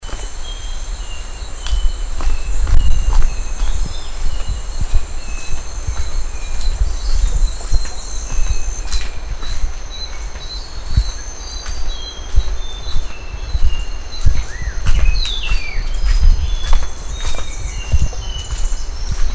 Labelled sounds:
Northern Nightingale-Wren (Microcerculus philomela)